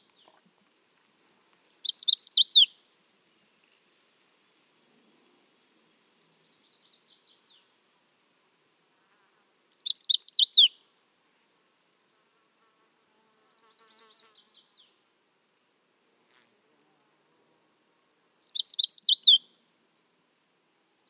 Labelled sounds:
Magnolia Warbler (Setophaga magnolia)
- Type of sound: song